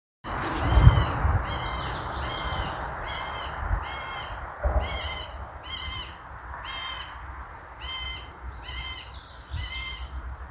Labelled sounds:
Middle Spotted Woodpecker (Dendrocoptes medius)
- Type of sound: song
- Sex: male
- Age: adult
- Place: Osijek, Općina Osijek, Osječko-baranjska županija, Croatia
- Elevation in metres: 80
- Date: 2021-02-24 11:00